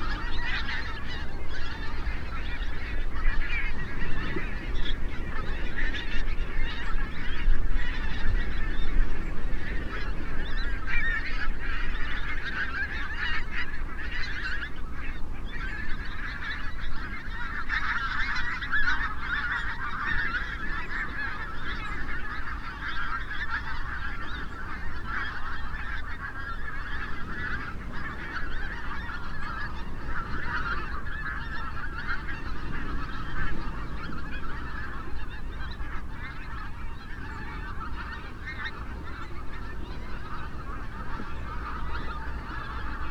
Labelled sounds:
Pink-footed Goose (Anser brachyrhynchus)